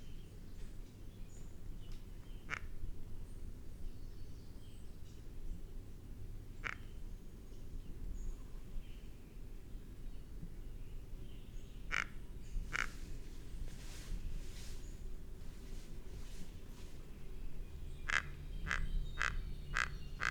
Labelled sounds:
Horned Guan (Oreophasis derbianus)